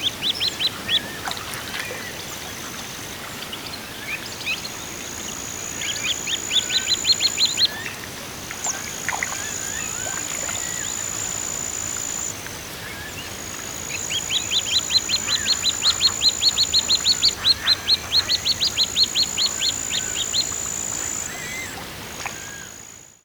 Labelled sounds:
Little Grebe (Tachybaptus ruficollis)
- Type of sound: alarm call